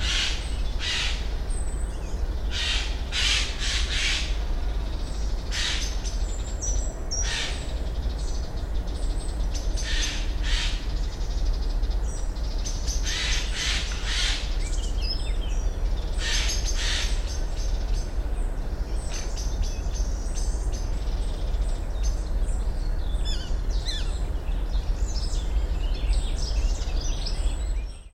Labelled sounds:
Eurasian Jay (Garrulus glandarius)